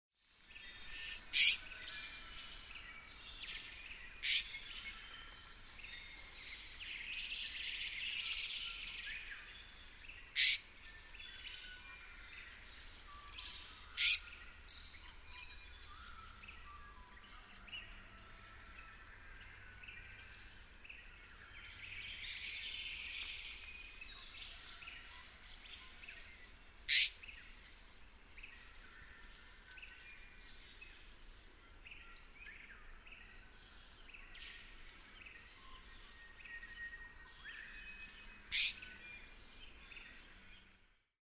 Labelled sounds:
Yellow-tufted Honeyeater (Lichenostomus melanops)
- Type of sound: call
- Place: One Eye State Forest, Heathcote, Victoria, Australia
- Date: 2023-10-15 12:00